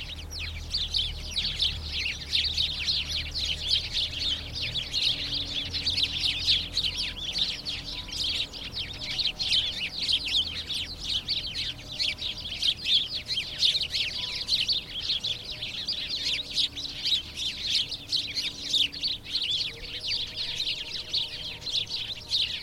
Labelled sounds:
House Sparrow (Passer domesticus)